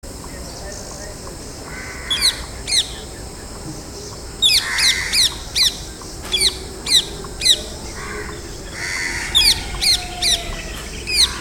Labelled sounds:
Rose-ringed Parakeet (Psittacula krameri)
- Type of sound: flight call
- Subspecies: manillensis
- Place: Bardez (near Calangute), North Goa, Goa, India
- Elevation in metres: 10
- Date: 2014-11-30 05:30